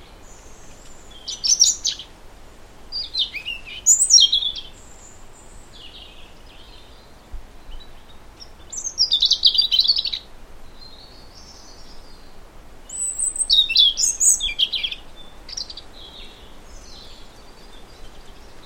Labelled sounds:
European Robin (Erithacus rubecula)